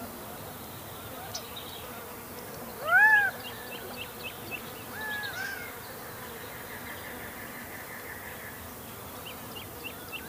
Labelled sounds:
Gambel's Quail (Callipepla gambelii)